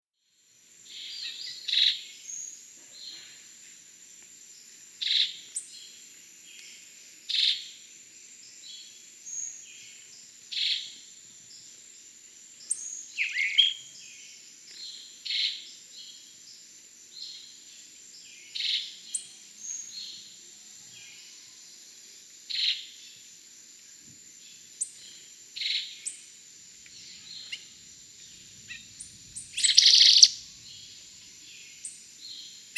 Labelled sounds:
Spot-crowned Euphonia (Euphonia imitans)
- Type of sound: call
- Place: Esquinas lodge, Piedras Blancas NP, Puntarenas, Costa Rica
- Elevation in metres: 100
- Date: 2010-03-21 13:25